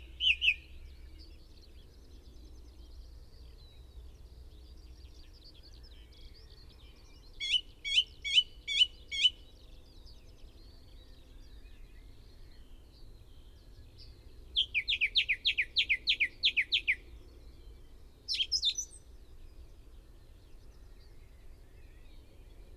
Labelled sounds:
Song Thrush (Turdus philomelos)
- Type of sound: song